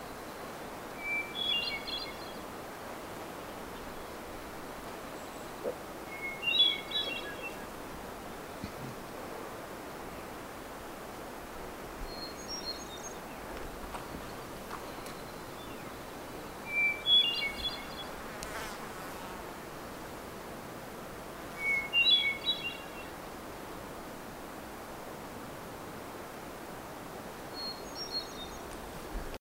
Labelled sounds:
Hermit Thrush (Catharus guttatus)
- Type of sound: song